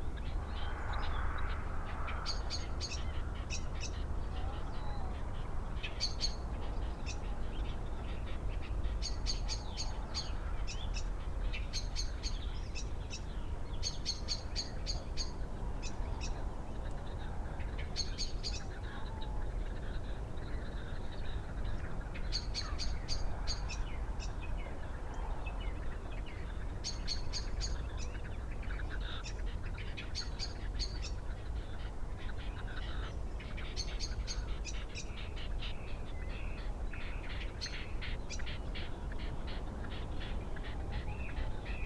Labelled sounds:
Common Blackbird (Turdus merula)